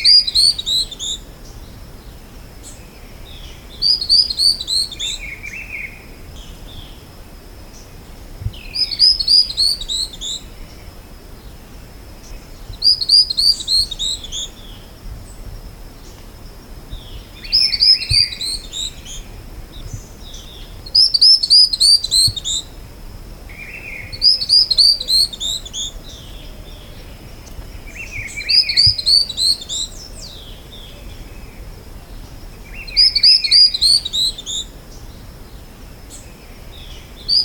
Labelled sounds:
Squamate Antbird (Myrmoderus squamosus)
- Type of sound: song